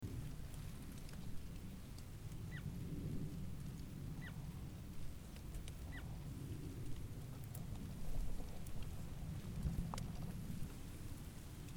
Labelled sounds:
Dot-winged Crake (Laterallus spiloptera)
- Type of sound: call
- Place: Río Luján 2 (Reserva Otamendi), Campana, Prov. Bs. As., Argentina
- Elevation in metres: 18
- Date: 2010-10-10 11:27
- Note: Site 2 bird one. See the Black Rail Laterallus j. murivagans subspecies 'Pw' call too: CXC56406